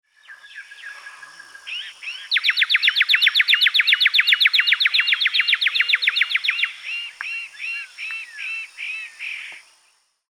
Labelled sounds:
Black-capped Donacobius (Donacobius atricapilla)
- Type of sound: song
- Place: Cocha Machuwasi, Manu, Madre de Dios, Peru
- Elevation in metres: 480
- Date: 2016-12-27